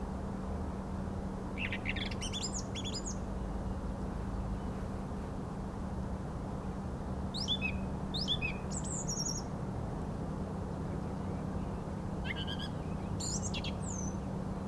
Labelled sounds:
Song Thrush (Turdus philomelos)
- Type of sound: song